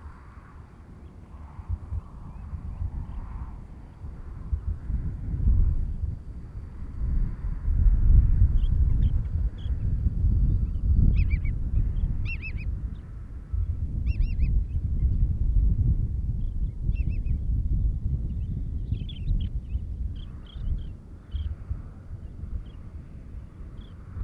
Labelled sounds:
Baird's Sandpiper (Calidris bairdii)
- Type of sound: call